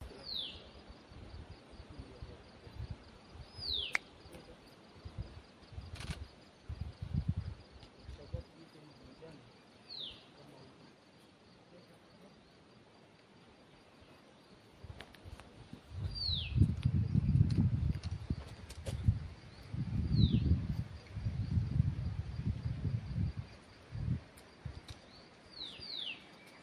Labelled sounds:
Purple-throated Cuckooshrike (Campephaga quiscalina)
- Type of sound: song
- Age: adult
- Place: Endoro cave trail, Karatu, NCA, Tanzania
- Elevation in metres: 1600
- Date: 2022-12-13 9:34